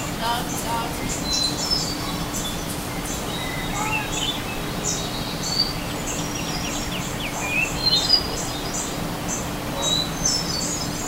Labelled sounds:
Hermit Thrush (Catharus guttatus)
- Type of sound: song